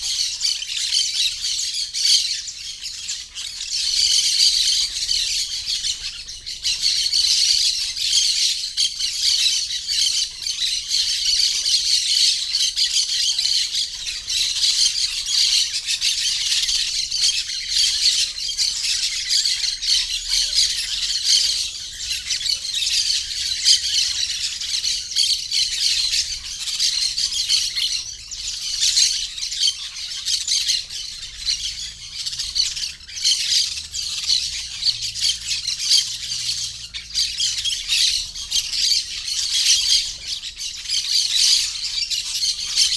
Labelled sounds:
Yellow-chevroned Parakeet (Brotogeris chiriri)
- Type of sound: song